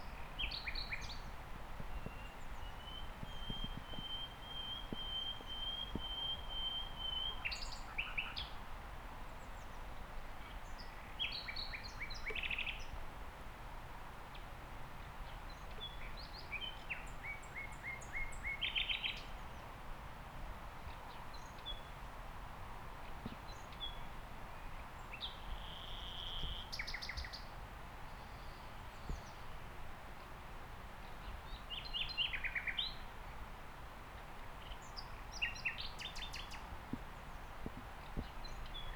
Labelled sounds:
Common Nightingale (Luscinia megarhynchos)
- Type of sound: song